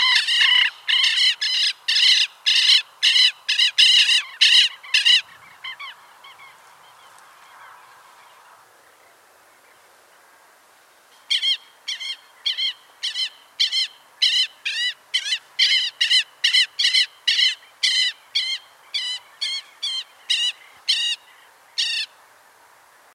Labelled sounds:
Southern Lapwing (Vanellus chilensis)
- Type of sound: call